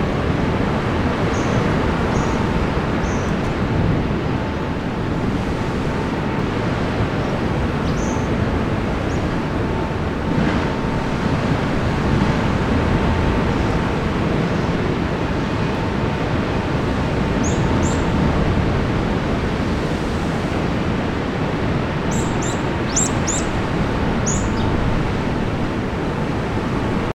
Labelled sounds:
European Rock Pipit (Anthus petrosus)
- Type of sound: call